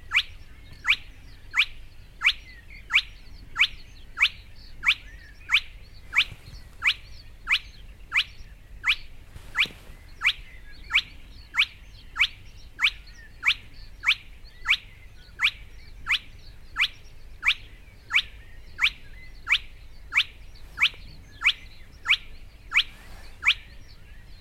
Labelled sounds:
Spotted Crake (Porzana porzana)
- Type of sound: song